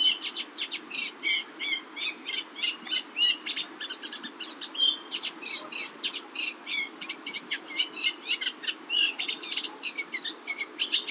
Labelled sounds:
Eurasian Reed Warbler (Acrocephalus scirpaceus)
- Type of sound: song